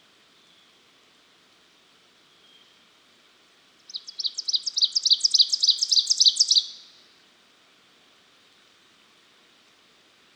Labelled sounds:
Ovenbird (Seiurus aurocapilla)
- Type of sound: song